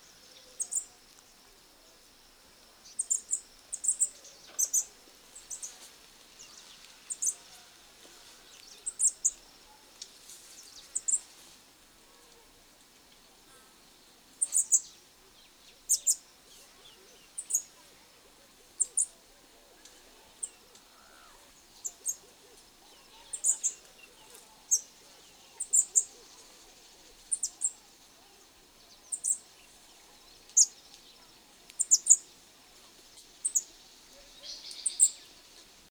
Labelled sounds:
Heuglin's White-eye (Zosterops poliogastrus)
- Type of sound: call